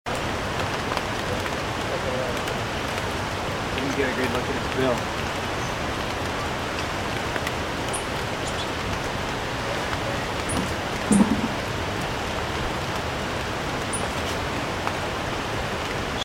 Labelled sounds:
Grey-eared Brushfinch (Atlapetes melanolaemus)
- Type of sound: song
- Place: San Pedro (i.e. Cock of the Rock Lodge), Manu Road (1500-1700), Peru
- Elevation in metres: 1200
- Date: 2011-11-11 08:00